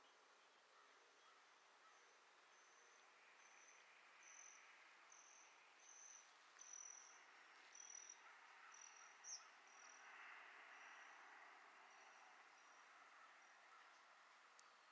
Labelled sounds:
Broad-tailed Hummingbird (Selasphorus platycercus)
- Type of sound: wing trill
- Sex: male
- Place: Fort Collins, Larimer County, Colorado, United States
- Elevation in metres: 1600
- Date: 2016-07-21 06:00